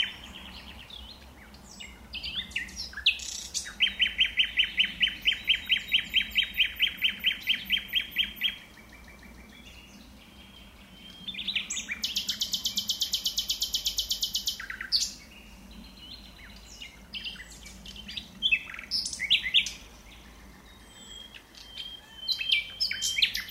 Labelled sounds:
Common Nightingale (Luscinia megarhynchos)
- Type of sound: call